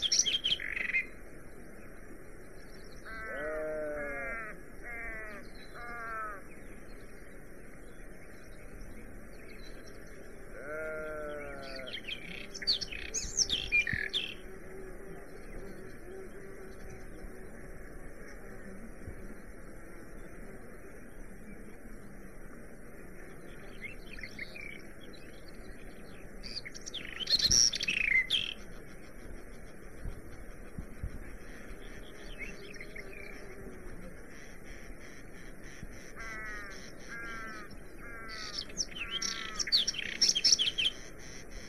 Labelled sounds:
White-throated Robin (Irania gutturalis)
- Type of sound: song